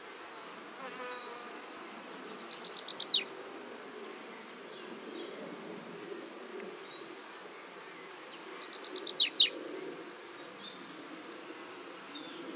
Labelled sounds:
Tree Pipit (Anthus trivialis)
- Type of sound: song